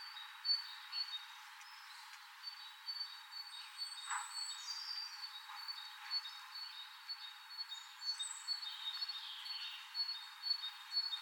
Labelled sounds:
Great Tit (Parus major)
- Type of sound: call